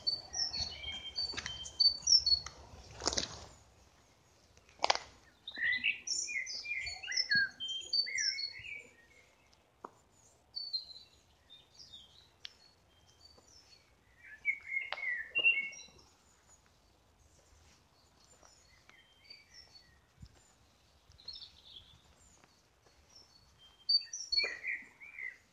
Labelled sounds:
Great Tit (Parus major)
- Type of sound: song
- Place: Warszawa, Warszawa, mazowieckie, Poland
- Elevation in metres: 110
- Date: 2017-05-31 17:00